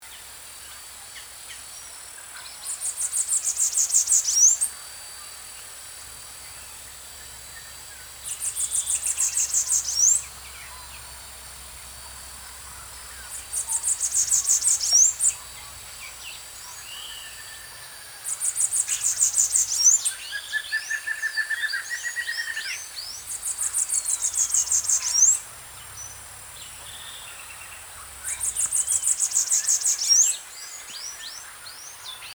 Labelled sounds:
Bananaquit (Coereba flaveola)
- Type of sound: song
- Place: Reserva Ecológica de Guapi Açu (REGUA), RJ, Brazil
- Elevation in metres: 30
- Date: 2017-11-14 11:00
- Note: About 30ft away near wetland surrounded by early successional Atlantic rain forest